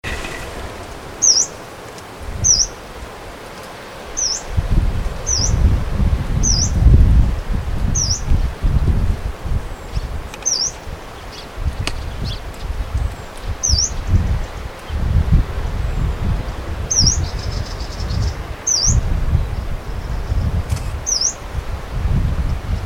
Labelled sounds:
Yellow-browed Warbler (Phylloscopus inornatus)
- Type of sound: call
- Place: Linosa, Italy
- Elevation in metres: 20
- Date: 2011-11-05